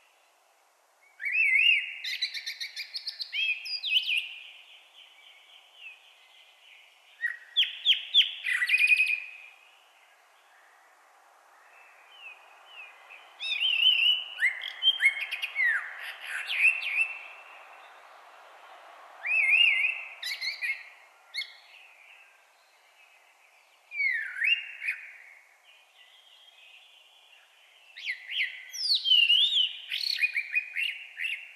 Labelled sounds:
Chinese Blackbird (Turdus mandarinus)